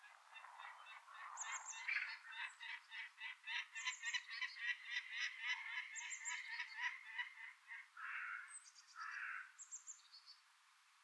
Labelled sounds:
Peregrine Falcon (Falco peregrinus)
- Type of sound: call
- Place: Oder-Spree (near Storkow), Brandenburg, Germany
- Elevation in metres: 40
- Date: 2024-02-26 12:05